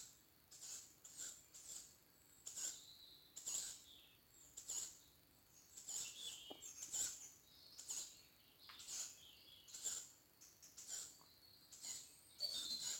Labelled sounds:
Tawny Owl (Strix aluco)